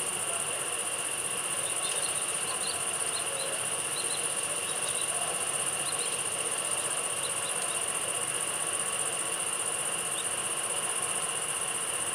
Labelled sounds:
Wood Sandpiper (Tringa glareola)
- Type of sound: nocturnal flight call
- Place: Montpellier, Hérault, Occitanie, France
- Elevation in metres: 40
- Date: 2022-07-05 00:02